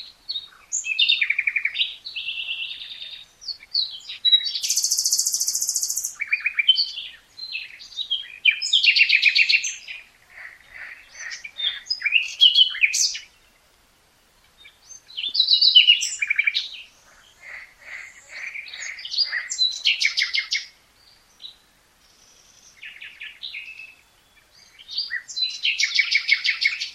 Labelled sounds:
Common Nightingale (Luscinia megarhynchos)
- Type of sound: song